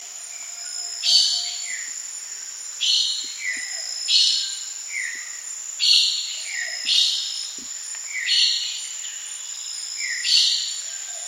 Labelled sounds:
Blue-headed Parrot (Pionus menstruus)
- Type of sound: call
- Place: Roura, Montagne des Chevaux, French Guiana
- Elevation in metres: 110
- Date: 2019-01-13 09:00